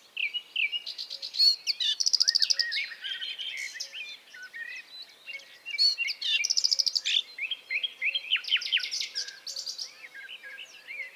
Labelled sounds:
Common Whitethroat (Curruca communis)